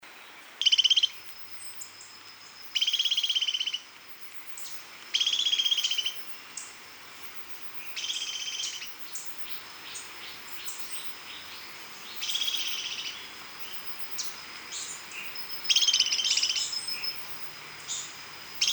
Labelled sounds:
Mottle-cheeked Tyrannulet (Phylloscartes ventralis)
- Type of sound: song
- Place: Itatiaia National Park. Agulhas Negras road, Brazil
- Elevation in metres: 2100
- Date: 2001-03-16 18:12
- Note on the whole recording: montane forest - getting dark